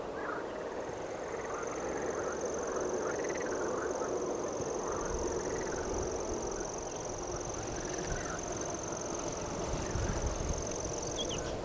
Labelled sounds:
Common Grasshopper Warbler (Locustella naevia)
- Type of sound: song